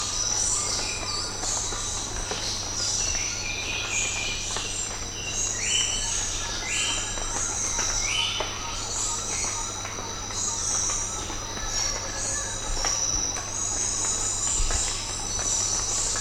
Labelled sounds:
Rufous-fronted Wood Quail (Odontophorus erythrops)
- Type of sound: song
- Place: Bilsa Research Station, Ecuador
- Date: 2002-09-08 07:15
- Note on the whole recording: Distance to mike: 20 m. Response to playback. Bird approached on playback. Recording (but not sound of interest) edited. series of loud duets given by pair of birds before and after playback. Habitat: Evergreen foothill forest. Ref: ECU04B432